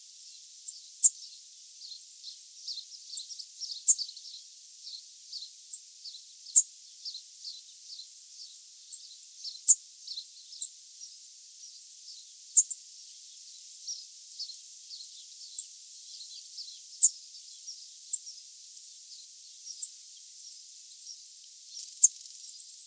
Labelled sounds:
Cirl Bunting (Emberiza cirlus)
- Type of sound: call
- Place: Località Poderone, Magliano in Toscana, Grosseto, Italy
- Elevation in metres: 130
- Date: 2004-06-17 05:00
- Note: a female is perched on the top of a bush